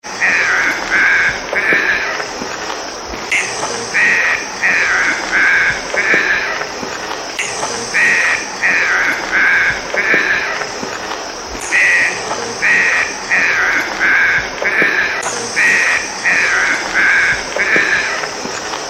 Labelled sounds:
Slender-billed Crow (Corvus enca)
- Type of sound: call
- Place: Dumoga Bone National Park, Sulawesi, Indonesia
- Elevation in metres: 1300
- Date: 1989-07-20 07:00